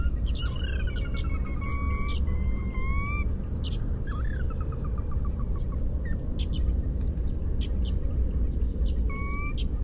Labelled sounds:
Sora (Porzana carolina)
- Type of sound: call
- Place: Minatitlan, refineria de SAnta Alejandrina, Veracruz, Mexico
- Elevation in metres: 40
- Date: 2015-12-01 16:30